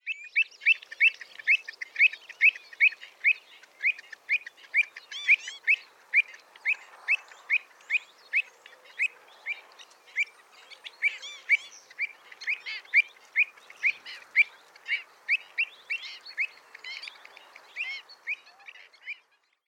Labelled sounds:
Pied Avocet (Recurvirostra avosetta)
- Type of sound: alarm call
- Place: Arrondissement des Sables-d'Olonne (near La Barre-de-Monts), Vendée, Pays de la Loire, Lim20, le Marais Derrière, France
- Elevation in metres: 0
- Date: 2021-04-18 19:35